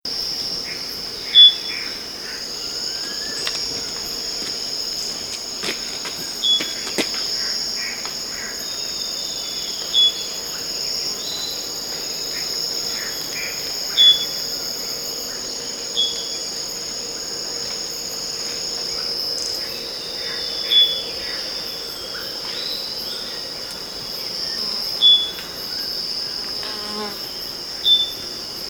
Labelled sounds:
Fiery-capped Manakin (Machaeropterus pyrocephalus)
- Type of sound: call
- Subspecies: pyrocephalus
- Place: Dekma, Santa Cruz, Bolivia
- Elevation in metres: 220
- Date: 2017-09-10 06:30
- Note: 2 small birds calling to each-other high in the canopy. We had no idea what it is. The ID is confirmed by Peter Boesman and our images where we had only a belly view of the male. Thanks Peter